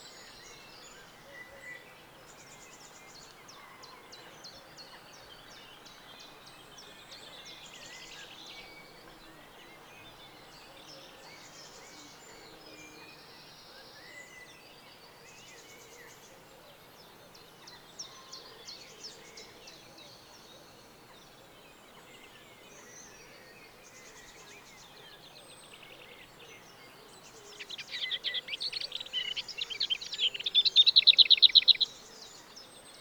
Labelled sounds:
Lesser Whitethroat (Curruca curruca)
- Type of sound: song